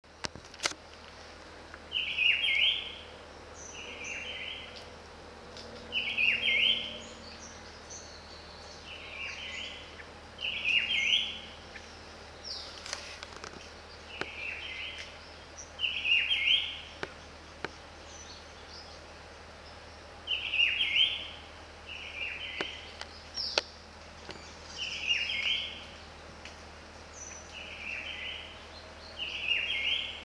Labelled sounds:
Rufous-browed Peppershrike (Cyclarhis gujanensis)
- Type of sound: call
- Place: El Zamorano, San Antonio de Oriente, Francisco Morazán, Honduras
- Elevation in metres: 800
- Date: 2018-03-24 12:00
- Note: Audio extracted from video recorded with a Canon digital camera. Recorded in a wooded/forested riparian strip along the Yeguare River. Two individuals calling back and forth